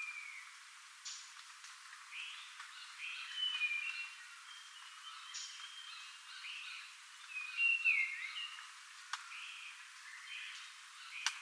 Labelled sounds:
Olive-flanked Ground Robin (Cossypha anomala)
- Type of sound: song